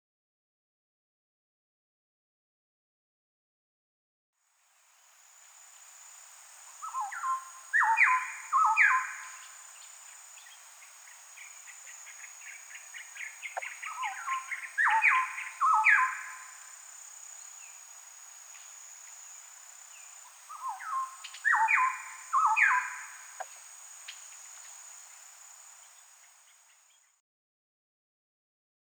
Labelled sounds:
Spotted Thrush-Babbler (Illadopsis turdina)
- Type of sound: duet, song
- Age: adult
- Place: Chinko Nature Reserve, Rafai, Mbomou, Central African Republic
- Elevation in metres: 700
- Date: 2021-08-15 16:00
- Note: highpass filter, fade in and fade out effects used